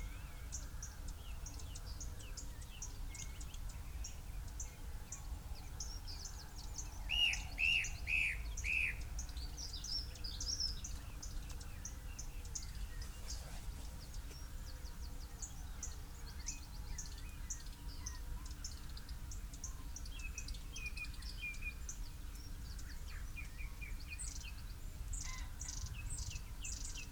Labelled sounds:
Song Thrush (Turdus philomelos)
- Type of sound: song